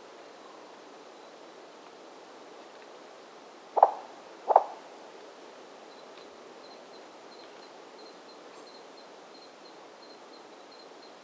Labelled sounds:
Cinnabar Boobook (Ninox ios)
- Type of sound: song